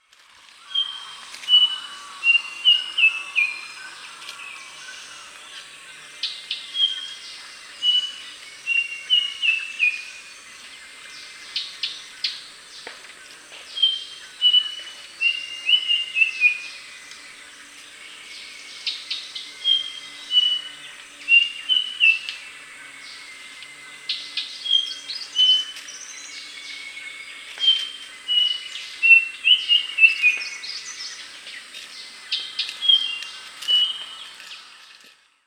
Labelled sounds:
Pale Blue Flycatcher (Cyornis unicolor)
- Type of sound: song
- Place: Tambon Mae Ai, Amphoe Mae Ai, Chang Wat Chiang Mai, Thailand
- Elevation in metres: 1400
- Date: 2016-03-03 10:00